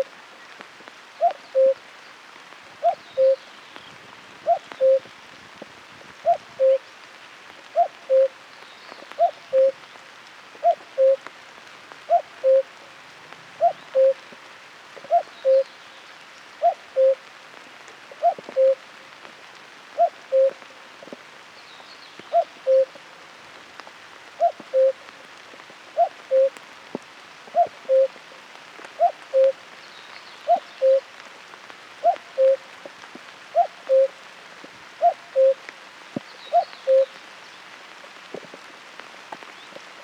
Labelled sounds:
Common Cuckoo (Cuculus canorus)
- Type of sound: song